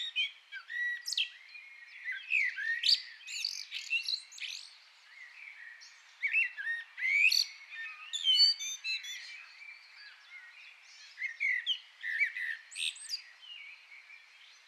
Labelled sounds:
Common Blackbird (Turdus merula)